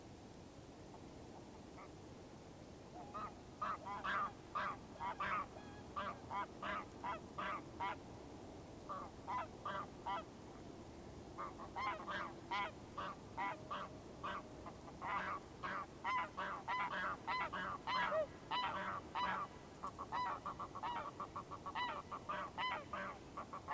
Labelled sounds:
Greylag Goose (Anser anser)
- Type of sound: call, flight call, wing beats
- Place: Gmina Rydzyna (near Tarnowałąka), leszczyński, Greater Poland Voivodeship, Poland
- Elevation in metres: 80
- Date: 2022-02-12 09:40
- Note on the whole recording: Flooded meadows in a small river valley. 2 birds. Initially calls from the water then take off and flight calls . Recorder: Zoom H5+Sennheiser MKE 600. No edit